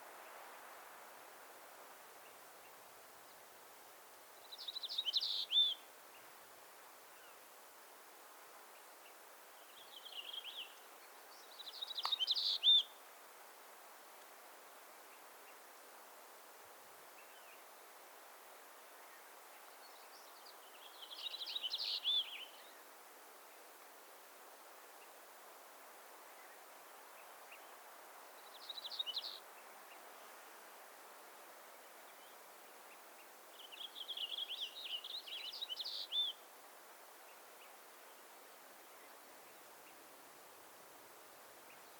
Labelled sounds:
Black-throated Grey Warbler (Setophaga nigrescens)
- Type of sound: song